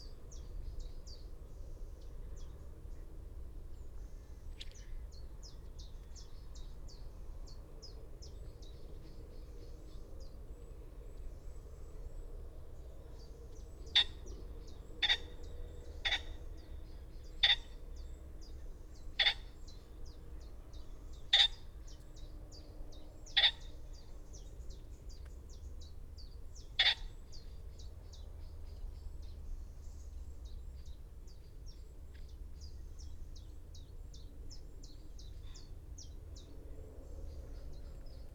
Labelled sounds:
Common Pheasant (Phasianus colchicus)
- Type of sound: call